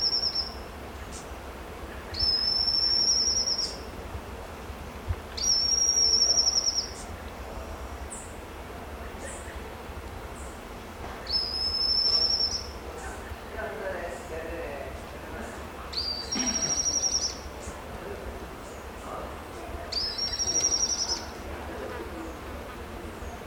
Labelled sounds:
White-rumped Hawk (Parabuteo leucorrhous)
- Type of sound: call